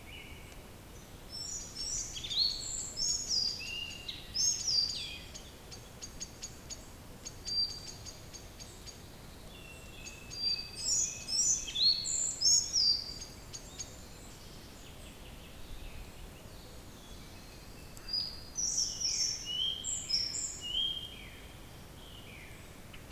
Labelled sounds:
Collared Flycatcher (Ficedula albicollis)
- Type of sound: song